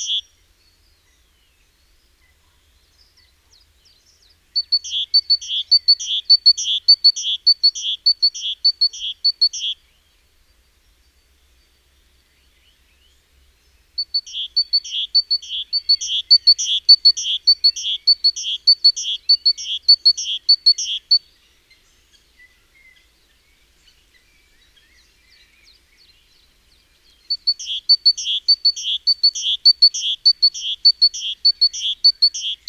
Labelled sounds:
Great Tit (Parus major)
- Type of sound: song